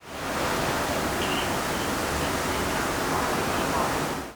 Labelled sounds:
Common Ringed Plover (Charadrius hiaticula)
- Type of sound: nocturnal flight call
- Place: Urbanização Mato Santo Espírito, Tavira, Faro, Portugal
- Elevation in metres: 30
- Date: 2020-08-15 01:41